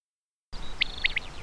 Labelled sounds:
Common Quail (Coturnix coturnix)
- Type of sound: song
- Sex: male
- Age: adult
- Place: Great Britain, Central Bedfordshire, England, United Kingdom
- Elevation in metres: 160
- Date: 2020-05-31 13:00
- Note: Recorded singing from wheat field with a Tascam DR-05X recorder